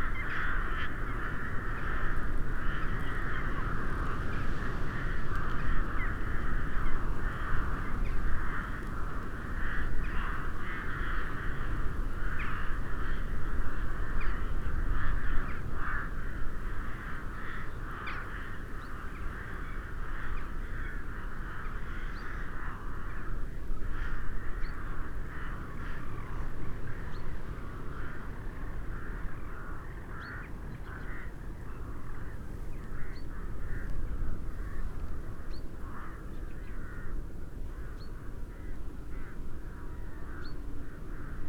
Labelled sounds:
Rook (Corvus frugilegus)